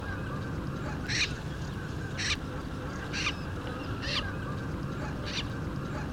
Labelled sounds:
Common Snipe (Gallinago gallinago)
- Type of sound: flight call
- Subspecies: gallinago
- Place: Haastrecht, Krimpenerwaard, Zuid-Holland, Netherlands
- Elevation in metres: 0
- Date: 2021-08-15 09:30